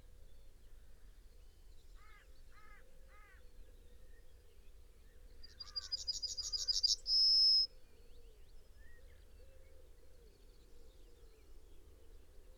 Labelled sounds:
Yellowhammer (Emberiza citrinella)
- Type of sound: song